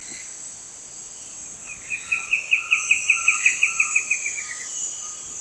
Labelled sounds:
Moustached Antwren (Myrmotherula ignota)
- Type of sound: song
- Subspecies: obscura
- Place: Napo Wildlife Center, Orellana, Ecuador
- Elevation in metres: 300
- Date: 2011-06-16 11:00